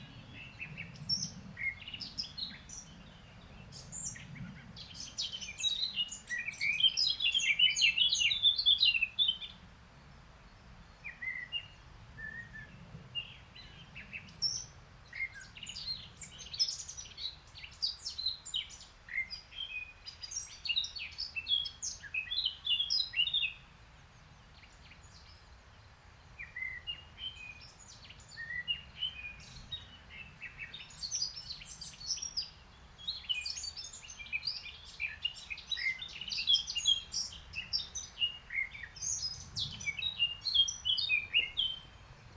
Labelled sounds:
Eurasian Blackcap (Sylvia atricapilla)
- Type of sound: song
- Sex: male
- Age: adult
- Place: Arrondissement de Gex (near Divonne-les-Bains), Ain, Auvergne-Rhône-Alpes, France
- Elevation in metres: 500
- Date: 2022-04-27 13:30